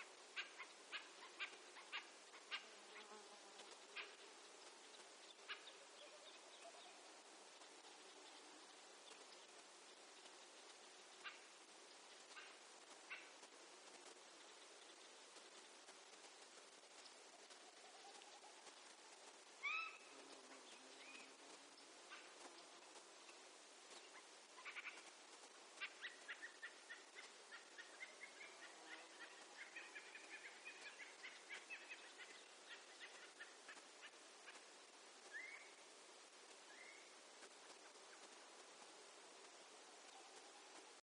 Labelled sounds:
Canada Jay (Perisoreus canadensis)
- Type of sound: call